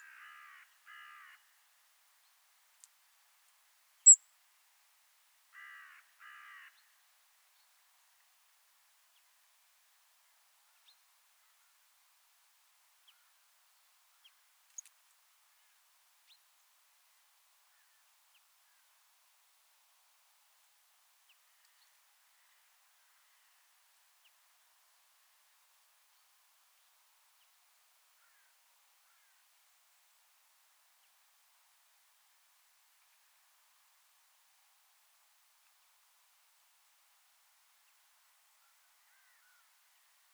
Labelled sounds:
Common Firecrest (Regulus ignicapilla)
- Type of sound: call